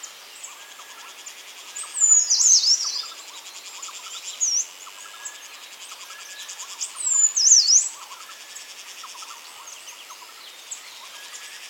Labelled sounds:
Yellow-browed Warbler (Phylloscopus inornatus)
- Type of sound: song
- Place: Lạc Dương (near Thành phố Đà Lạt), Lạc Dương, Lâm Đồng, Vietnam
- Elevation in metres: 1900
- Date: 2018-03-29 08:00